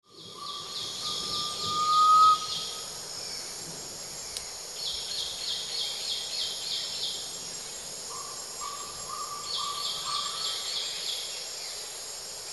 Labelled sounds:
Garnet Pitta (Erythropitta granatina)
- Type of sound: Song
- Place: Sungai Relau, Pahang, Malaysia
- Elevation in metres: 168
- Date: 2011-08-31 18:16